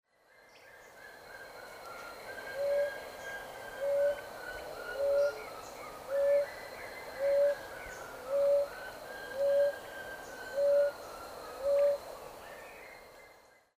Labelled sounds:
Ruddy Ground Dove (Columbina talpacoti)
- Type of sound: song
- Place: Rio Verde, Rio Verde, Goiás, Brazil
- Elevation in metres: 550
- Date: 2014-08-01 10:00